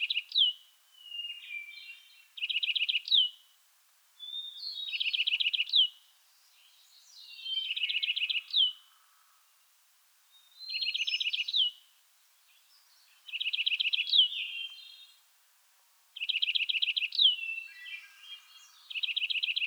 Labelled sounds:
Olive Warbler (Peucedramus taeniatus)
- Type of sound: dawn song